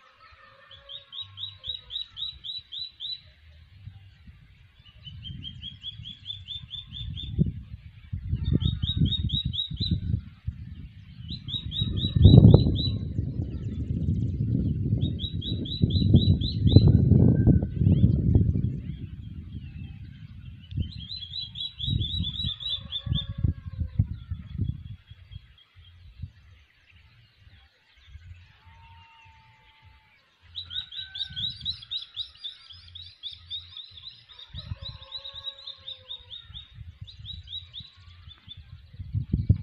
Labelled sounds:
Gabar Goshawk (Micronisus gabar)